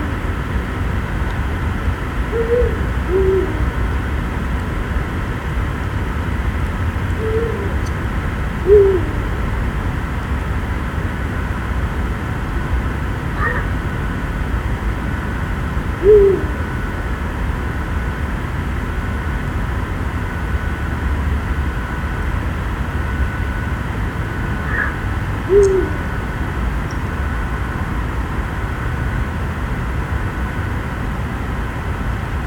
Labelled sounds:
Eurasian Eagle-Owl (Bubo bubo)
- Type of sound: song